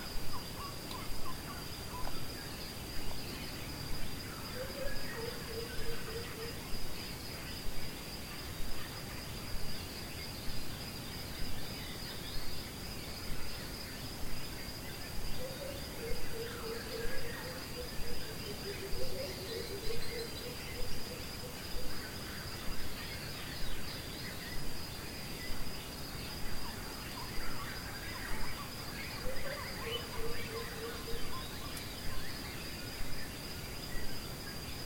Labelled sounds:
Blue-headed Coucal (Centropus monachus)
- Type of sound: song